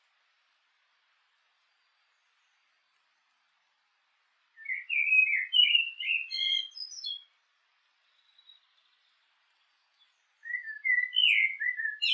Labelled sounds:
Common Blackbird (Turdus merula)
- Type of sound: song